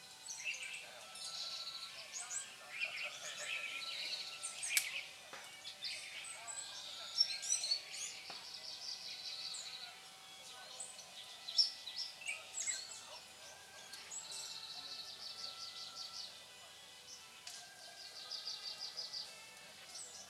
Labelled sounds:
Asian Brown Flycatcher (Muscicapa dauurica)
- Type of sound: subsong